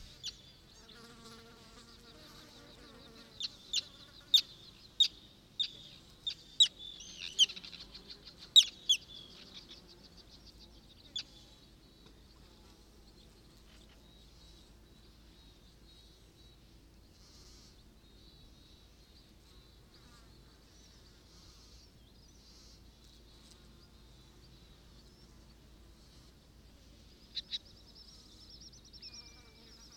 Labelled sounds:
Arctic Tern (Sterna paradisaea)